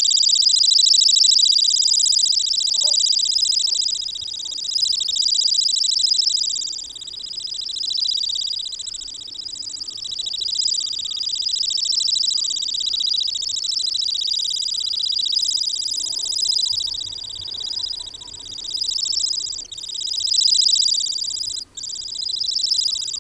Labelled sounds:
Temminck's Stint (Calidris temminckii)
- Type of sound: song